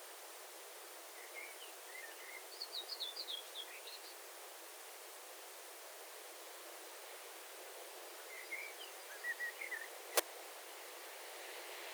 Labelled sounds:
Common Whitethroat (Curruca communis)